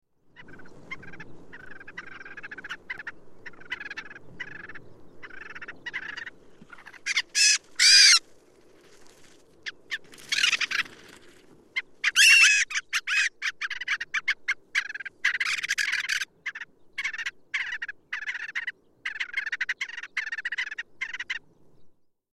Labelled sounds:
White-tailed Ptarmigan (Lagopus leucura)
- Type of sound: flight scream etc
- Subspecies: altipetens
- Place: Medicine Bow Curve, Rocky Mountain National Park, Colorado, United States
- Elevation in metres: 4000
- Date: 2008-06-23 05:15
- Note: Two males in a territorial fight